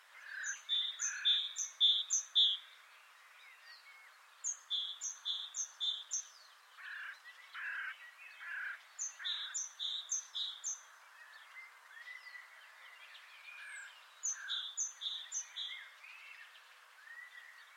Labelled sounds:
Great Tit (Parus major)
- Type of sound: song
- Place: Verona (near Novaglie), Province of Verona, Veneto, Italy
- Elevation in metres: 130
- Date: 2013-04-14 07:00